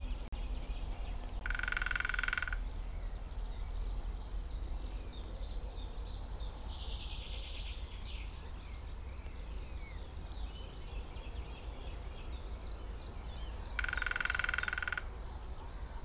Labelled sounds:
Lesser Spotted Woodpecker (Dryobates minor)
- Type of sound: drumming
- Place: Dahme-Heideseen (near Storkow (Mark)), Brandenburg, Germany
- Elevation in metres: 30
- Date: 2014-04-12 06:20